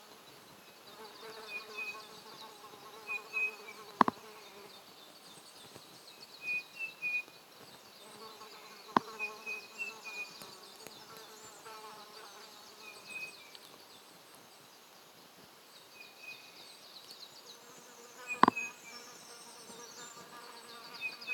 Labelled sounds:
Taiwan Bullfinch (Pyrrhula owstoni)
- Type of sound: song
- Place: Taiwan, Taichung City
- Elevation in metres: 3500
- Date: 2021-05-26 07:30